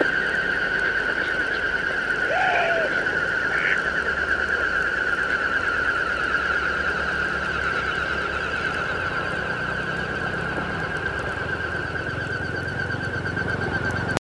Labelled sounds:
Common Goldeneye (Bucephala clangula)
- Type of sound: flight call